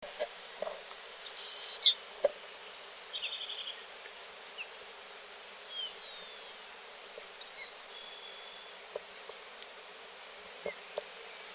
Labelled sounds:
White-browed Blackbird (Leistes superciliaris)
- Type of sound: song
- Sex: male
- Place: Cedro - Santa Cruz Cabrália, Bahia, Brazil
- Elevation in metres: 170
- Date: 2016-09-03 07:00
- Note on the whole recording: FCF01829 - Fonoteca Casa da Floresta